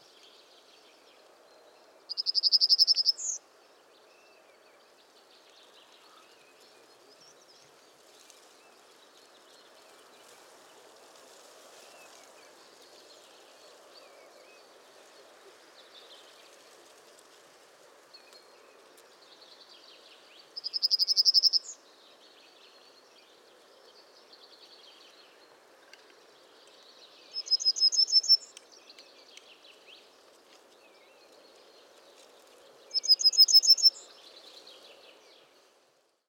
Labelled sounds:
Yellowhammer (Emberiza citrinella)